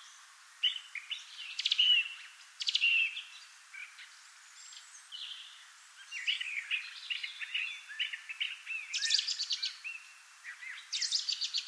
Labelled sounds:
Song Thrush (Turdus philomelos)
- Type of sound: song